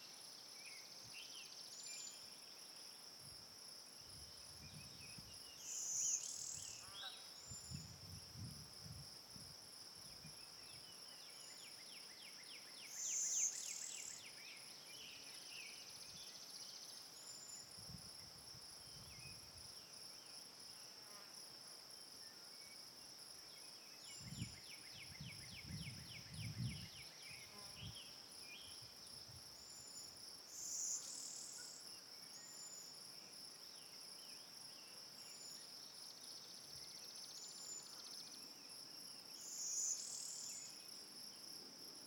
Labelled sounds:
Blue-winged Warbler (Vermivora cyanoptera)
- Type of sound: song